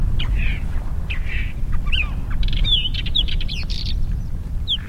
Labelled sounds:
Isabelline Wheatear (Oenanthe isabellina)
- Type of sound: song
- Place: Bayandalai, Umnugovi, Mongolia
- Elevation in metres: 2100
- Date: 2016-05-31 11:00